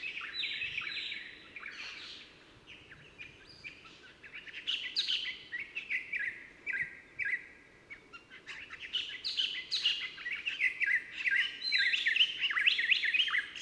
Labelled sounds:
Bronzed Drongo (Dicrurus aeneus)
- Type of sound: song